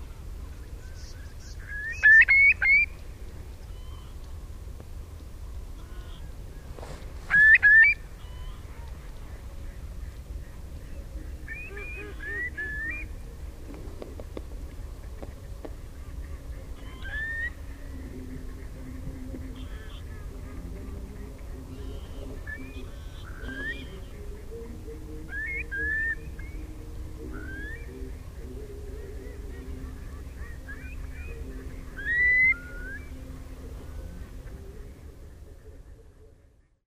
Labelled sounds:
Eurasian Curlew (Numenius arquata)
- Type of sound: flight call